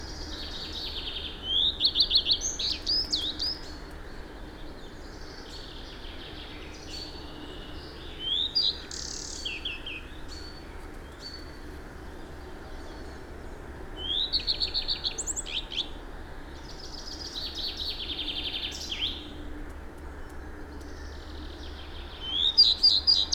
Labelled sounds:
Common Redstart (Phoenicurus phoenicurus)
- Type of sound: song
- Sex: male
- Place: Ryedale District (near West Heslerton), North Yorkshire, England, United Kingdom
- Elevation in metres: 150
- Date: 2011-05-17 05:17
- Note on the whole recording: Redstart song ... not filtered ... open lavallier mics ... background noise a plenty